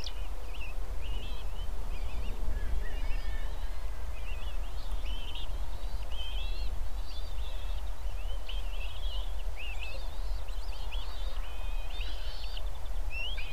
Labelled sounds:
Black-winged Kite (Elanus caeruleus)